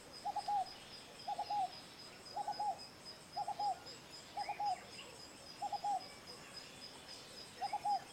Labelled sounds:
Vinaceous Dove (Streptopelia vinacea)
- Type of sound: song
- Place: Kataba1 (near Kabadio), Bignona, Ziguinchor Region, Senegal
- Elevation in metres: 10
- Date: 2023-12-13 12:00